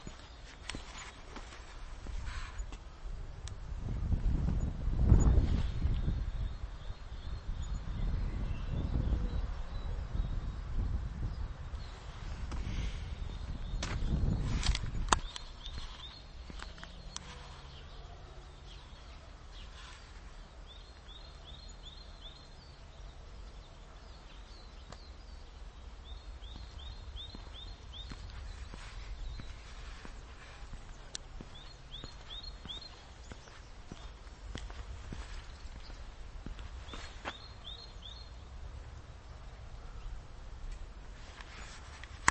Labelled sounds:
Eurasian Siskin (Spinus spinus)
- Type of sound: alarm call, call, flight call, song
- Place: Gmina Kęty (near Kęty), Powiat oświęcimski, Małopolskie, Poland
- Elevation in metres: 280
- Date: 2021-03-05 13:48